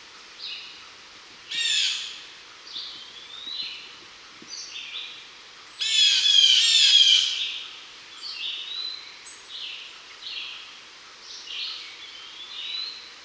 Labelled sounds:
Blue Jay (Cyanocitta cristata)
- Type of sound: call